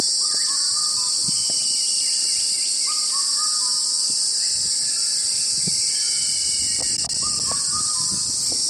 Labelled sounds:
Indian Cuckoo (Cuculus micropterus)
- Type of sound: call, song
- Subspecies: micropterus
- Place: Pench NP, Seoni, Madhya Pradesh, India
- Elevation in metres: 460
- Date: 2011-05-28 09:30